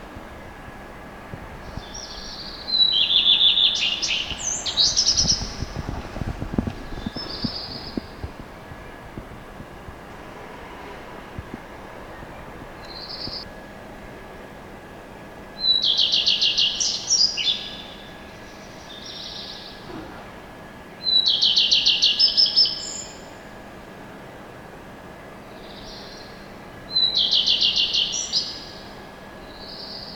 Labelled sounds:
Common Redstart (Phoenicurus phoenicurus)
- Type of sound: song